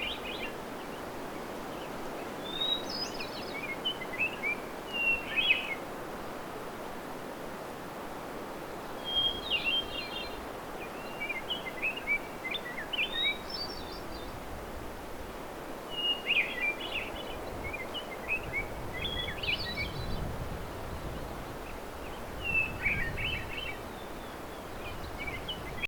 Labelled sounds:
Hermit Thrush (Catharus guttatus)
- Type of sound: song